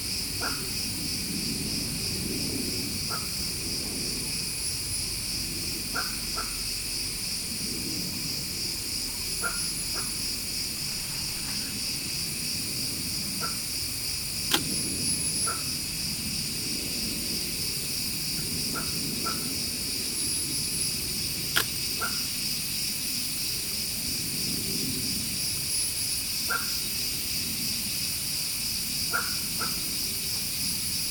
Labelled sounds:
Mountain Peacock-Pheasant (Polyplectron inopinatum)
- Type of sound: call